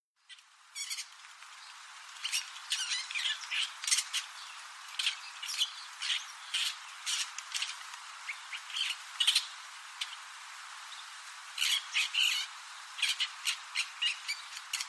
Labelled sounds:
Fork-tailed Drongo (Dicrurus adsimilis)
- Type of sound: song
- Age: juvenile
- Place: Grahamstown, Western District, Eastern Cape, South Africa
- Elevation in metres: 600
- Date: 2019-04-25 10:00
- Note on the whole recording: Juvenile bird seen singing from overhead phone wires in a suburb in the middle of the morning in autumn